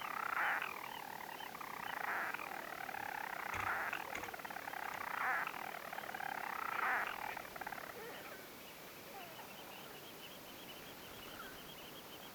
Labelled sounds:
European Storm Petrel (Hydrobates pelagicus)
- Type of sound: call